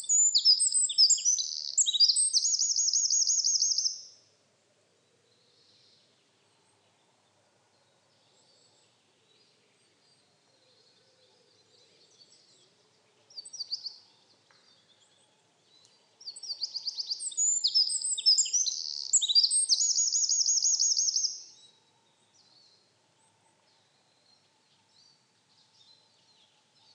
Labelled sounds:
Eurasian Wren (Troglodytes troglodytes)
- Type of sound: song